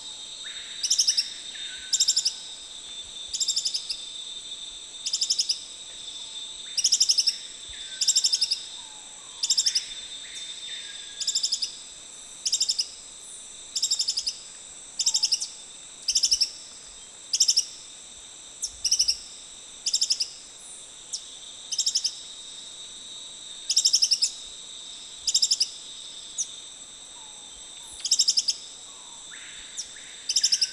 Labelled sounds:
Swallow-winged Puffbird (Chelidoptera tenebrosa)
- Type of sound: alarm call